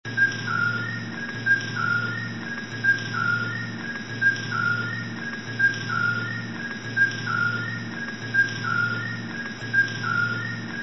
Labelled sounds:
Chestnut-headed Crake (Rufirallus castaneiceps)
- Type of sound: song
- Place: La Selva Lodge, Sucumbios/Napo, Ecuador
- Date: 1996-07-11